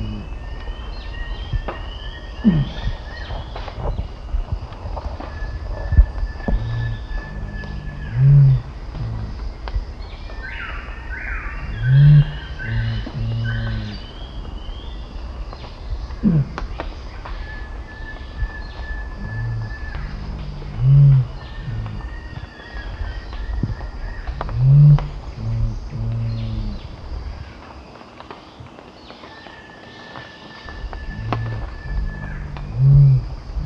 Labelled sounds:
Razor-billed Curassow (Mitu tuberosum)
- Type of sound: song